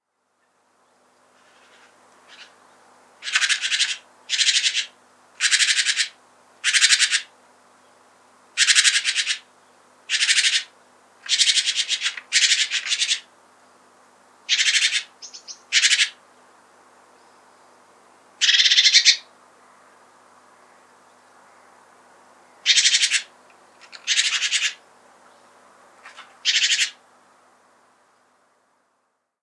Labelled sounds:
Great Tit (Parus major)
- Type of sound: alarm call
- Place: Arnhem, Arnhem, Gelderland, Netherlands
- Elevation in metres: 10
- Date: 2019-07-25 05:45